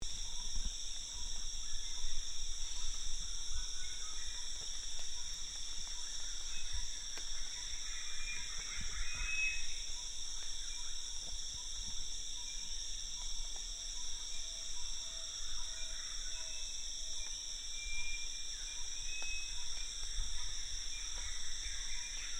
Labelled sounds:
Pale-breasted Illadopsis (Illadopsis rufipennis)
- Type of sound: call
- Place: Chimpanzee Camp, Korup National Park, Cameroon
- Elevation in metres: 160
- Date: 2015-03-09 06:29
- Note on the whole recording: Primary forest near Chimpanzee Camp, Cameroon. Initially erroneously believed to be Alethe castanea